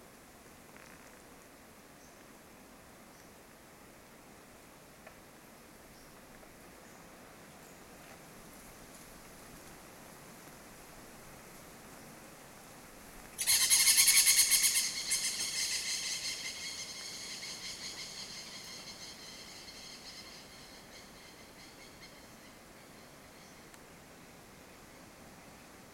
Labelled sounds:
Maroon-bellied Parakeet (Pyrrhura frontalis)